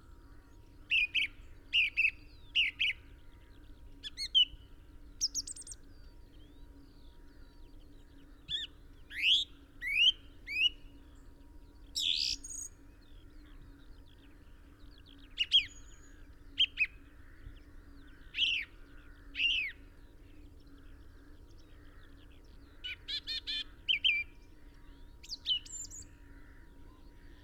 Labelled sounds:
Song Thrush (Turdus philomelos)
- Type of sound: song